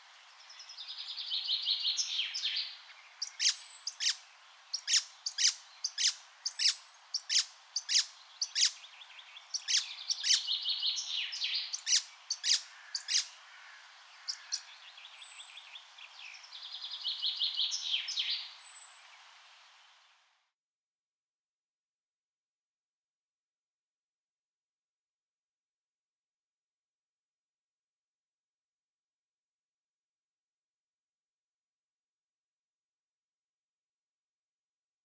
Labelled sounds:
Icterine Warbler (Hippolais icterina)
- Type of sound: song